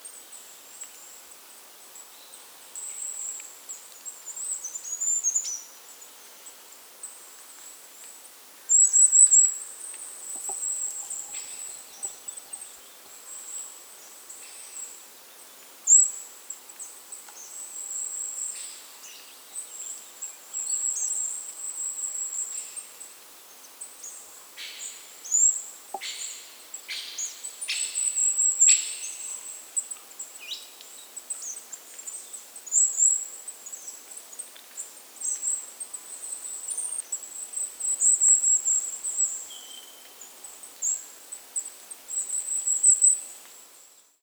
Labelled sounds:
Goldcrest (Regulus regulus)